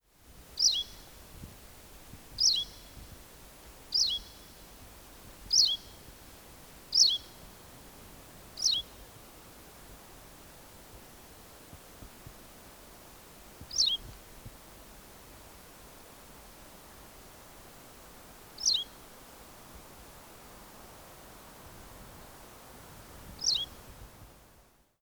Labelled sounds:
Berthelot's Pipit (Anthus berthelotii)
- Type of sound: song
- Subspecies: berthelotii
- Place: Madeira, Madeira, Portugal
- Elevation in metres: 1400
- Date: 2016-04-28 16:00
- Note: Singing in flight. Same bird as XC315222, XC315223 and XC315224